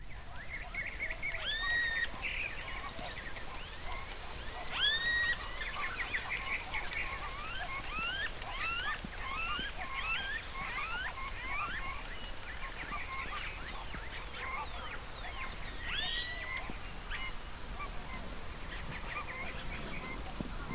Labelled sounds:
Smooth-billed Ani (Crotophaga ani)
- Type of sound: call
- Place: Rio Sarare/Rio Burguita, Apure, Venezuela
- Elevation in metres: 0
- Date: 1996-12-30 16:00
- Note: ID certainty 100%. (Archiv. tape 51 side B track 12 seq. A)